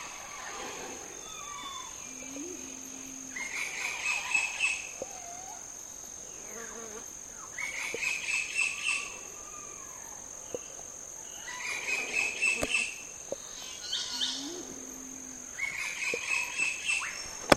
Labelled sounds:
Black-capped Paradise Kingfisher (Tanysiptera nigriceps)
- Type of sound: call
- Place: Garu WMA, West New Britain Province, Papua New Guinea
- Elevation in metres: 30
- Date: 2014-08-03 08:00
- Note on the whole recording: Very shy, kept quite high in canopy